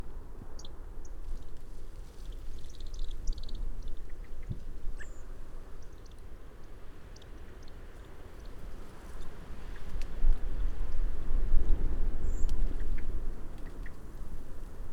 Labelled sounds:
Yellowhammer (Emberiza citrinella)
- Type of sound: call, flight call
- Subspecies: citrinella
- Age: adult
- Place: Ryedale District, (near Helperthorpe), North Yorkshire, England, United Kingdom
- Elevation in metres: 80
- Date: 2020-02-04 08:21
- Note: Yellowhammer call ... parabolic ... not filtered ... background noise